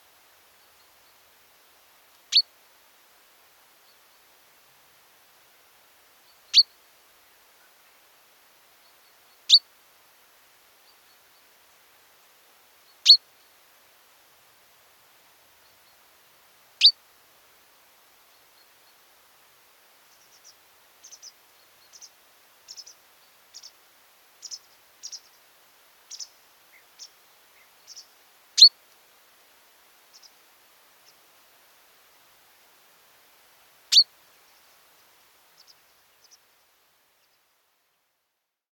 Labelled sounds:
Common Chaffinch (Fringilla coelebs)
- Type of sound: call